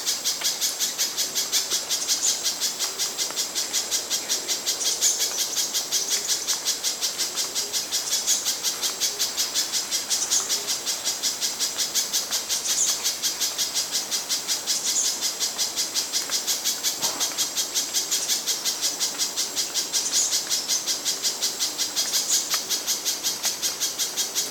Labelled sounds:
Little Spiderhunter (Arachnothera longirostra)
- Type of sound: call